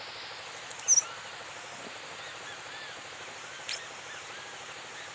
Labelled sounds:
White-headed Marsh Tyrant (Arundinicola leucocephala)
- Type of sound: call, song
- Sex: male
- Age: adult
- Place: Rio dos Frades, Trancoso, Bahia, Brazil
- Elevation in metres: 5
- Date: 1997-09-19 11:05
- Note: DCB 180-13